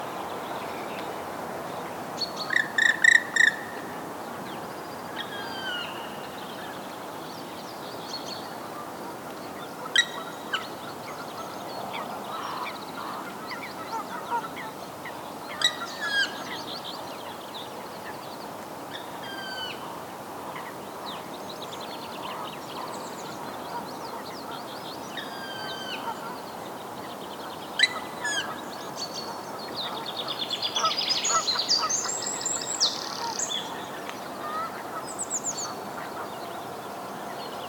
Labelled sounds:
Black Woodpecker (Dryocopus martius)
- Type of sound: call, flight call
- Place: Arrondissement Antwerpen (near Kalmthout), Antwerp, Flanders, Belgium
- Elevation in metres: 20
- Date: 2022-03-17 10:00